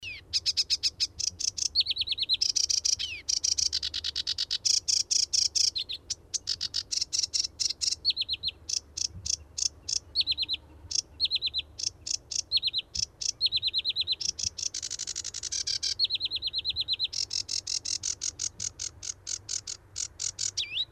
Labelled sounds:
Sedge Warbler (Acrocephalus schoenobaenus)
- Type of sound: song
- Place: Voksa, Möre og Romsdal, Norway
- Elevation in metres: 15
- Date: 2011-06-07 00:38